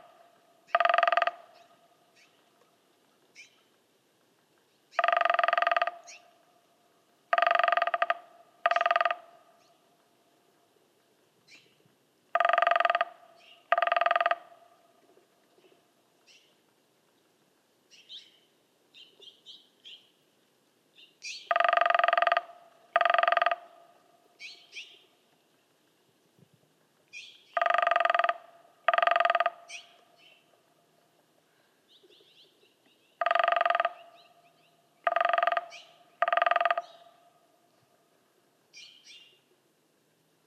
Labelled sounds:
Arizona Woodpecker (Leuconotopicus arizonae)
- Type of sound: drumming